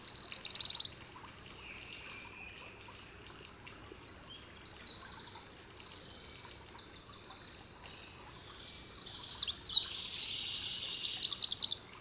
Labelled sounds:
Eurasian Wren (Troglodytes troglodytes)
- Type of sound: song